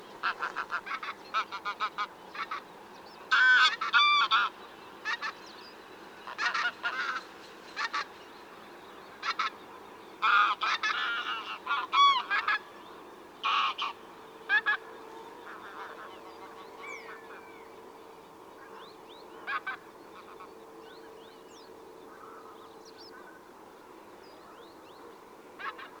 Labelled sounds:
Greylag Goose (Anser anser)
- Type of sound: call
- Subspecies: anser
- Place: Flachwasser Mannhausen, Sachsen-Anhalt, Germany
- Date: 2013-09-28